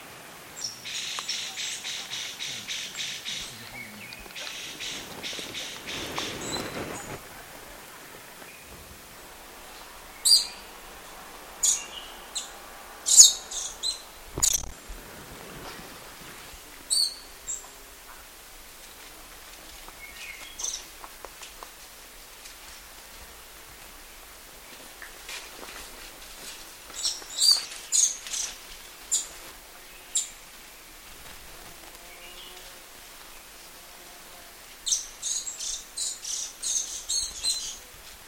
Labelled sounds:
Sooty Babbler (Stachyris herberti)
- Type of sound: call
- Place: Nam Kading, Laos
- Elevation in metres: 500
- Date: 2015-02-02 16:00